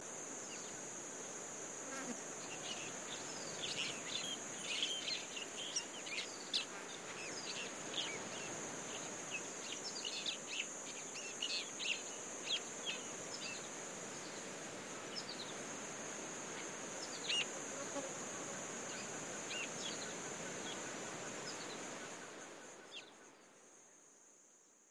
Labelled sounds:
African River Martin (Pseudochelidon eurystomina)
- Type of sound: flight call
- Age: adult
- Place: Pointe Pongara, Komo-Mondah, Estuaire, Gabon
- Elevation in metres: 10
- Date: 2022-10-22 11:00
- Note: Recorded at one of two small colonies of about 100 birds each, scattered on a narrow sandy coastal savannah